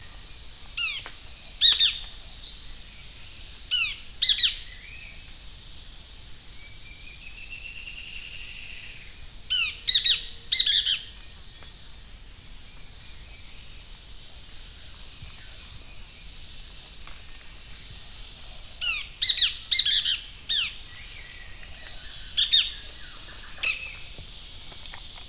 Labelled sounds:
Dusky-chested Flycatcher (Myiozetetes luteiventris)
- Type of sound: song
- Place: Carajás, Salobo area, Pará, Brazil
- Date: 2005-01-14 09:30
- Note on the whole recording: ID certainty 100%. (Archiv. tape 354 side A track 12 seq. A)